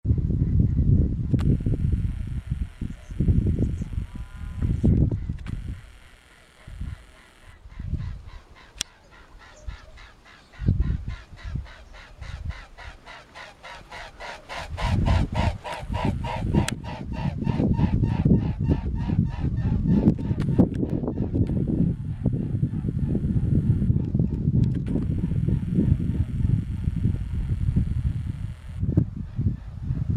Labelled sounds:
Whooper Swan (Cygnus cygnus)
- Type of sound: flight call
- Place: Toky, Pidvolochys'kyi district, Ternopil's'ka oblast, Ukraine
- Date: 2013-09-04
- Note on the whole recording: pair of swans flying away, in the night sky over the field